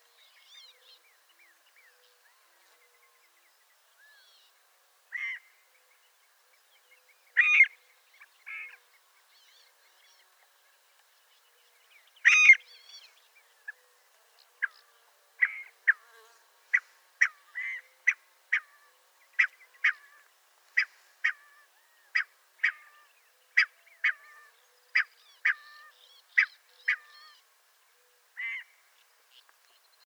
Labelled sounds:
Scaled Quail (Callipepla squamata)